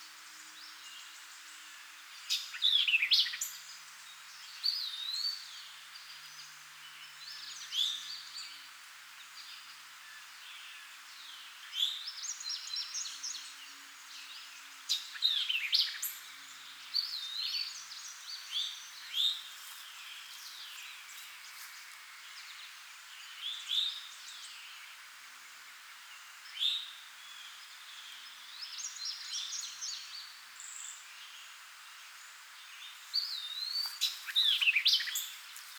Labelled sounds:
White-eyed Vireo (Vireo griseus)
- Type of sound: song